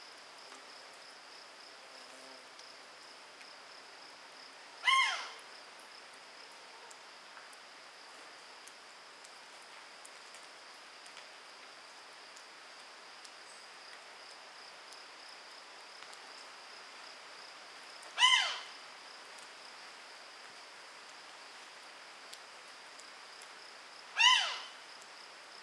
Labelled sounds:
Guianan Cock-of-the-rock (Rupicola rupicola)
- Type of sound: call, song
- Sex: male
- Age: adult
- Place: Urania, Mitú, Colombia
- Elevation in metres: 170
- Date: 2023-03-03 10:47